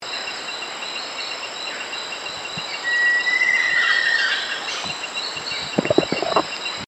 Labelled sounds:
Little Tinamou (Crypturellus soui)
- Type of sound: song
- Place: Serra Nova, Cristalino Jungle Lodge, Mato Grosso, Brazil
- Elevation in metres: 340
- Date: 2018-10-17 07:00
- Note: About 100ft away at border of terra firme and tropical deciduous forest